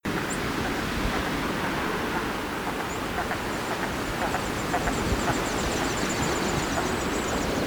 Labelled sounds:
Common Merganser (Mergus merganser)
- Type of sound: call
- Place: Gedser Odde, Gedser Point, most southern point of Scandinavia, Denmark
- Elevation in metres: 8
- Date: 2014-10-14 07:18